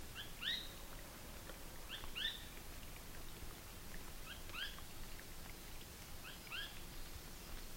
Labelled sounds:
Azara's Spinetail (Synallaxis azarae)
- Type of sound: song
- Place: San Juan de Pasto, Corregimiento de Daza, Nariño, Colombia
- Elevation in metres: 2800
- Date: 2005-10-21 7:20